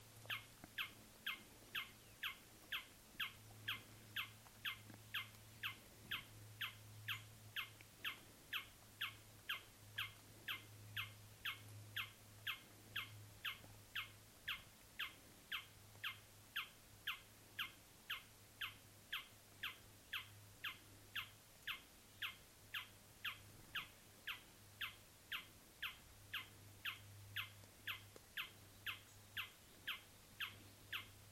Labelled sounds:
Ampay Tapaculo (Scytalopus whitneyi)
- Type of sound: song
- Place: Santuario Nacional Ampay, Abancay, Peru
- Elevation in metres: 3458
- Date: 2011-08-05 8:57
- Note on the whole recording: Natural song, missed first few notes. Distance to mic. 6m, seen. Different individual from prior recording